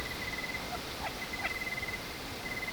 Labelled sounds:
Long-eared Owl (Asio otus)
- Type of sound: alarm call, flight call, nocturnal flight call
- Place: Davron, Yvelines, Île-de-France, France
- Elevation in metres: 110
- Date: 2021-09-02 06:00